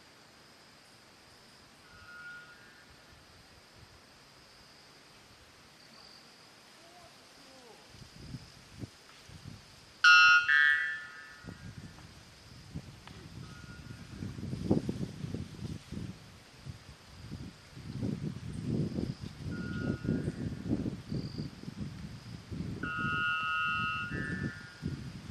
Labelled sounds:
White Bellbird (Procnias albus)
- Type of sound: song